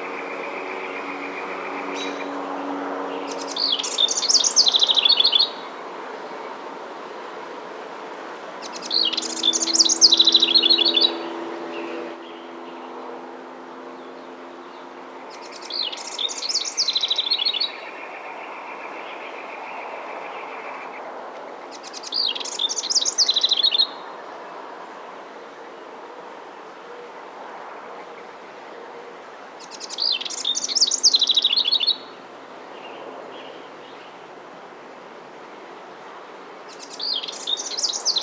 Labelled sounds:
House Wren (Troglodytes aedon)
- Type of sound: song